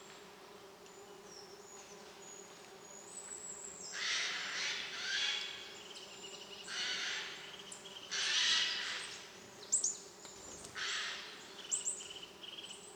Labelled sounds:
Eurasian Jay (Garrulus glandarius)
- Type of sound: call